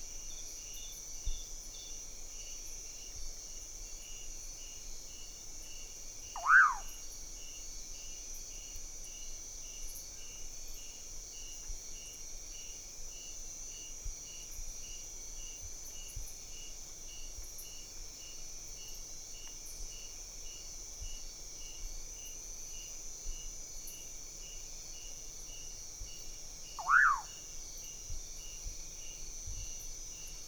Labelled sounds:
Pauraque (Nyctidromus albicollis)
- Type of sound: song